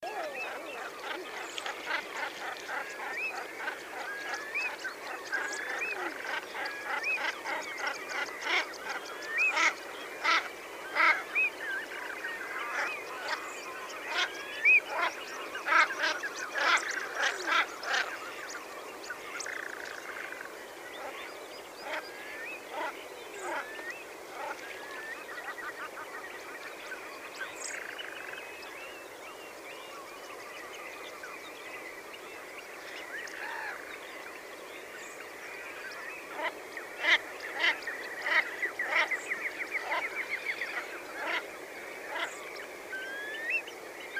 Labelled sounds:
Common Shelduck (Tadorna tadorna)
- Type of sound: call, flight call, song
- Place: De Slufter, Texel, Noord-Holland, Netherlands
- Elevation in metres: 0
- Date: 2011-03-19 08:00
- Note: Female chased by displaying males on the breeding grounds. Lots of other birds on background